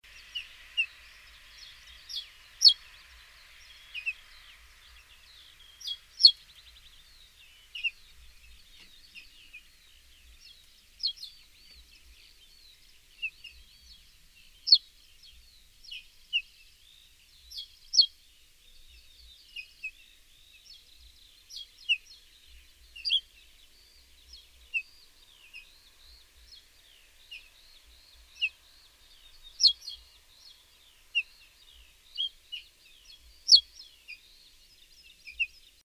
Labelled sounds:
Ortolan Bunting (Emberiza hortulana)
- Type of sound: alarm call
- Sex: female, male
- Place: Masovian Voivodeship, Poland
- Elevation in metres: 110
- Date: 2014-06-08 17:00